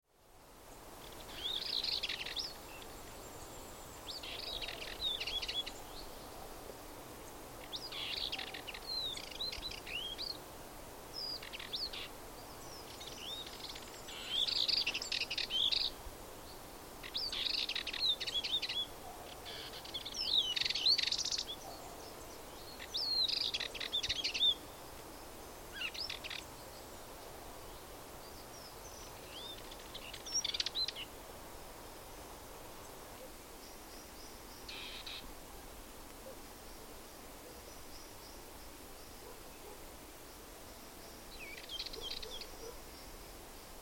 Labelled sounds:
Dartford Warbler (Curruca undata)
- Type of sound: call, song
- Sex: male
- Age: adult
- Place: A Selva Negra, Santiago de Compostela, A Coruña, Galicia, Spain
- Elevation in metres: 340
- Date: 2021-05-13 21:30
- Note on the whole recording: Two males singing into the gorses .HPF 400 Hz. Amplificated 3dB